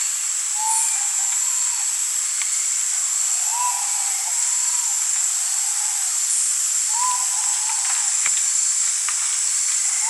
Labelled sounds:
Dusky Pigeon (Patagioenas goodsoni)
- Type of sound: call, song
- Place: Playa de Oro, Esmeraldas Province, Ecuador
- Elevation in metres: 160
- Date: 2012-03-23 9:31
- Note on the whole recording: group of birds with song and purring calls